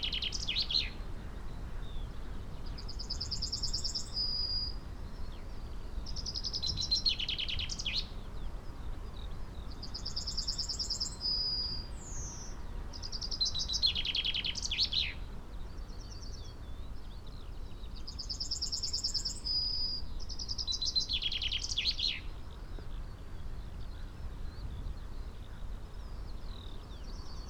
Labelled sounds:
Common Chaffinch (Fringilla coelebs)
- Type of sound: song